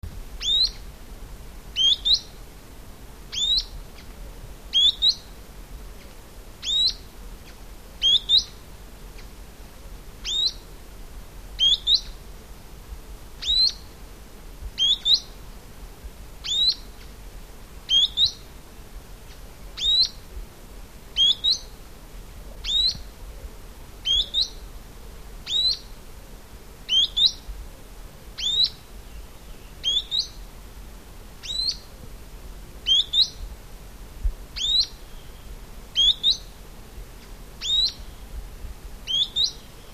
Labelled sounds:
Ochre-cheeked Spinetail (Synallaxis scutata)
- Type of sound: song
- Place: Argentina Calilegua NP, Jujuy, Argentina
- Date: 1997-09-29